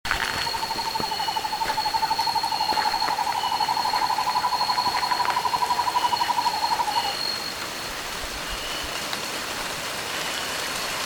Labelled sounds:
Black-capped Screech Owl (Megascops atricapilla)
- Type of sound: song
- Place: Marliéria, Minas Gerais, Brazil
- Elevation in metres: 280
- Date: 2013-10-06 21:32